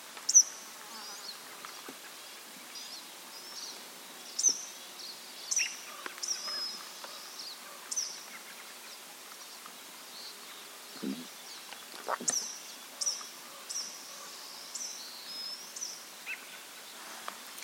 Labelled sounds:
Eastern Kingbird (Tyrannus tyrannus)
- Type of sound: call
- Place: Helmville, Powell County, Montana, United States
- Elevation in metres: 1300
- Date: 2014-07-18 07:30